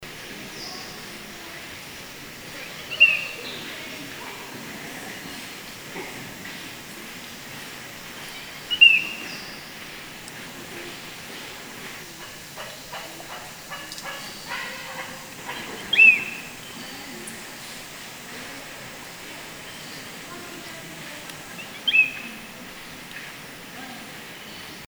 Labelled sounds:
Brigida's Woodcreeper (Hylexetastes brigidai)
- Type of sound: chamado
- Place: Parque Zoobotânico - Carajás, Parauapebas-PA, Pará, Brazil
- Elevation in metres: 650
- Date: 2017-05-12 16:15